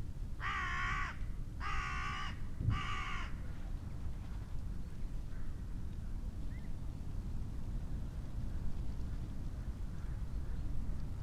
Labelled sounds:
Carrion Crow (Corvus corone)